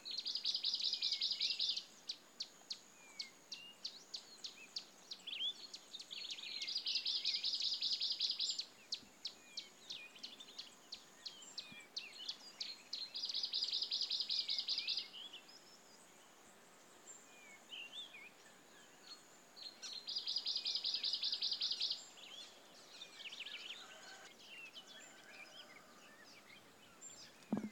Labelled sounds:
Barratt's Warbler (Bradypterus barratti)
- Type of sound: call